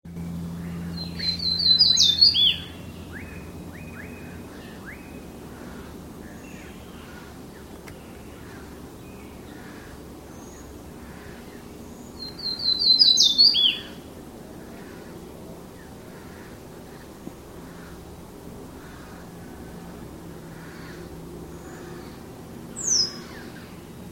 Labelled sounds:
Fan-tailed Warbler (Basileuterus lachrymosus)
- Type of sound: call, song
- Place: La Venta del Sur, Francisco Morazán, Honduras
- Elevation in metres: 750
- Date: 2019-07-23 08:30